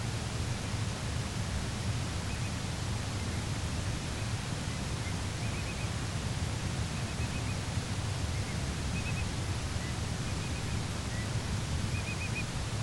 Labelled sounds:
Eurasian Whimbrel (Numenius phaeopus)
- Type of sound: nocturnal flight call